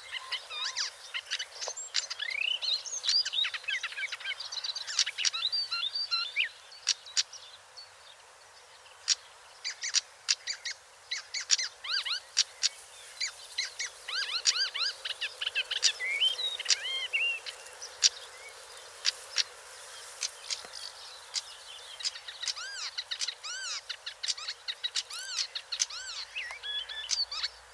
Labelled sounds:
Icterine Warbler (Hippolais icterina)
- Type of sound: song